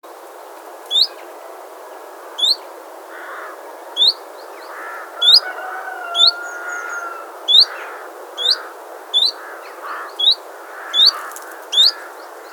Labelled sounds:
Common Chiffchaff (Phylloscopus collybita)
- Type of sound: call
- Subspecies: abietinus
- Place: Cheboksary, gorod Cheboksary, Chuvash Republic, Russian Federation
- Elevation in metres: 140
- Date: 2014-09-07 08:00